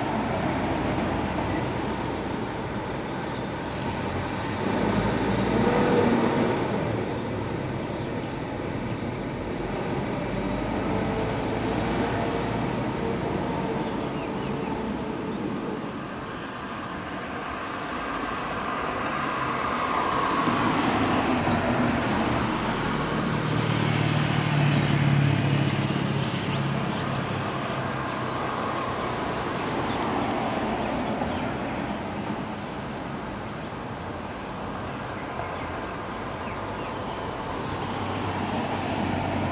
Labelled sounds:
Common Myna (Acridotheres tristis)